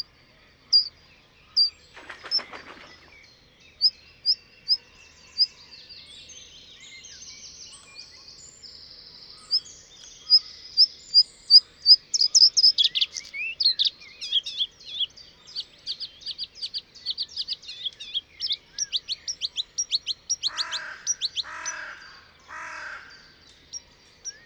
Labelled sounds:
Bluethroat (Luscinia svecica)
- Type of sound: song